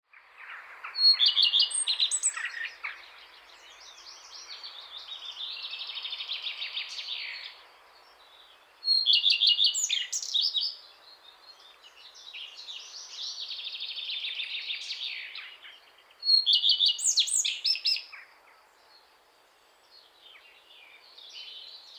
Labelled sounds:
Common Redstart (Phoenicurus phoenicurus)
- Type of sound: song
- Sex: male
- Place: Gmina Wieczfnia Kościelna (near Mława), mławski, mazowieckie, Poland
- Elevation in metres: 140
- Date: 2014-05-18 08:00